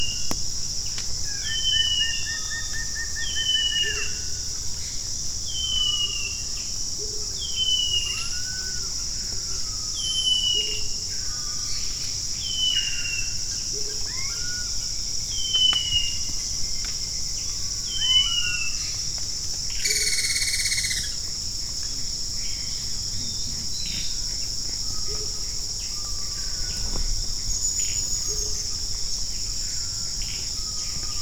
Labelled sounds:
Tawny-crowned Greenlet (Tunchiornis ochraceiceps)
- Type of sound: song
- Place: CICRA, Madre de Dios, PE, Peru
- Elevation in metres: 350
- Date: 2006-08-14 06:40
- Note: track T975. Habitat: Terra Firme. Weather: Clear, humid. Perch height: 3m. Distance to observer: 10m. Id-ed by: Voice. Sex of main vocalizer: ?. Number vocalizing: 1